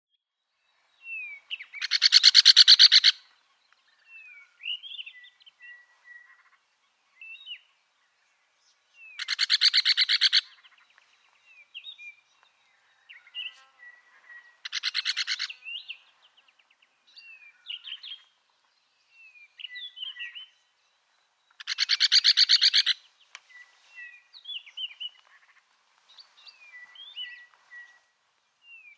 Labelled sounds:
Cardinal Woodpecker (Dendropicos fuscescens)
- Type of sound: call
- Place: Ladysmith area, Kwazulu-Natal, South Africa
- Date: 2014-10-27 09:00